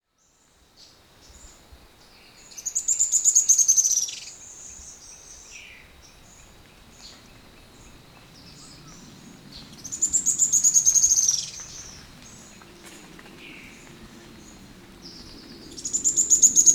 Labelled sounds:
Pallid Spinetail (Cranioleuca pallida)
- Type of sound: alarm call
- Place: Santo André, Santo André, São Paulo, Brazil
- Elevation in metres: 900
- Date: 2021-04-25 08:30